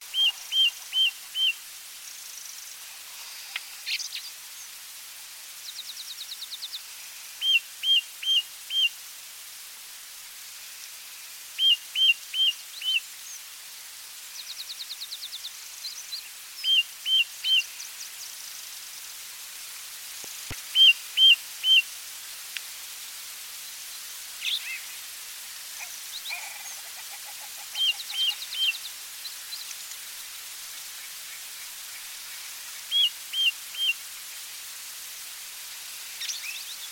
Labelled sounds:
Ring Ouzel (Turdus torquatus)
- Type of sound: song
- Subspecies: torquatus
- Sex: male
- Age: adult
- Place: Ryedale District (near Kepwick), North Yorkshire, England, United Kingdom
- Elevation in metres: 360
- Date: 2017-04-22 05:30
- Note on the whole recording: This bird is singing the Type 1 (homologous) simple song that is typical of the dialect associated with Ring Ouzels that breed along the western edge of the Cleveland Hills. A few bursts of complex song can also be heard interspersed with the simple song. Recording by Chris Tyas